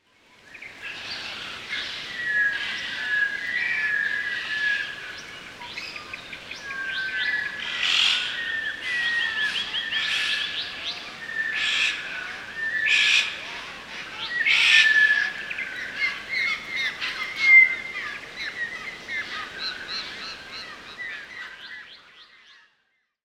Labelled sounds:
White-winged Chough (Corcorax melanorhamphos)
- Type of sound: call
- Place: Chiltern Box-Ironbark National Park (near Chiltern), Victoria, Australia
- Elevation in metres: 240
- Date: 2013-09-22 08:30